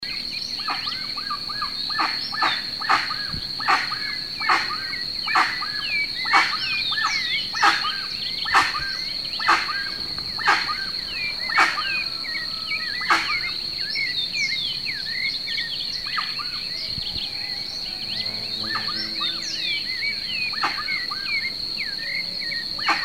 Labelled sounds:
Yungas Guan (Penelope bridgesi)
- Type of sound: call
- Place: Salta: Vaqueros 1355 m, Argentina
- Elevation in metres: 1355
- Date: 2019-11-26 06:00